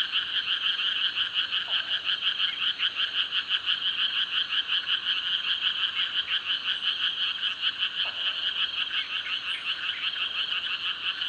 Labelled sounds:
Broad-palmed Frog (Litoria latopalmata)
- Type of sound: advertisement call